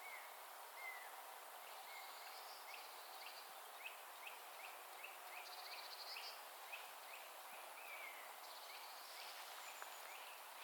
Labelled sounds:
Eurasian Jay (Garrulus glandarius)